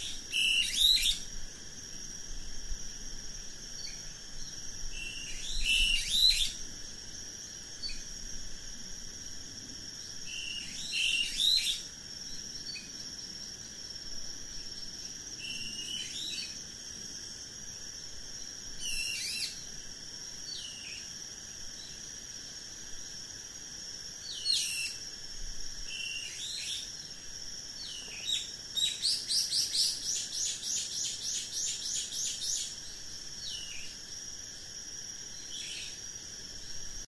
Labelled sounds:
Brown-eared Bulbul (Hypsipetes amaurotis)